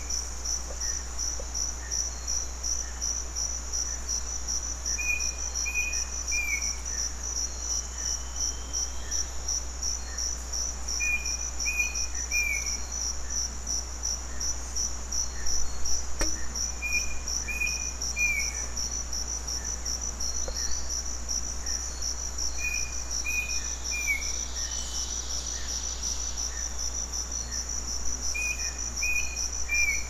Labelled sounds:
Chestnut-backed Antbird (Poliocrania exsul)
- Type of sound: song